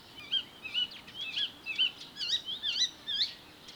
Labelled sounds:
Icterine Warbler (Hippolais icterina)
- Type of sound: song
- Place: Gedser, Danmarksgade, Denmark
- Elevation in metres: 8
- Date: 2017-05-26 07:18